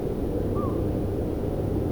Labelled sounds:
Eurasian Bittern (Botaurus stellaris)
- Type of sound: nocturnal flight call
- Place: Marki, Wołomin County, Masovian Voivodeship, Poland
- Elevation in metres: 80
- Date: 2020-04-02 21:00